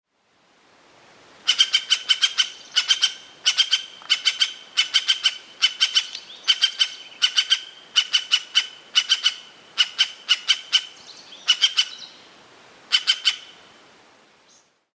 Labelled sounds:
White-tailed Jay (Cyanocorax mystacalis)
- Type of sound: alarm call
- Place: Reserva Natural La Ceiba (Zapotillo - Loja) Chaquiro, Ecuador
- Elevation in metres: 240
- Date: 2015-02-26 09:00